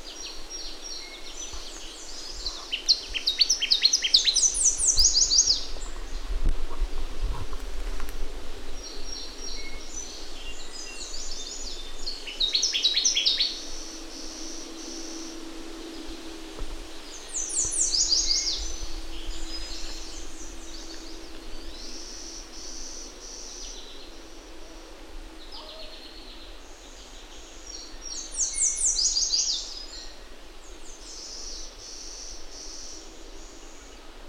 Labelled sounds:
Connecticut Warbler (Oporornis agilis)
- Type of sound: song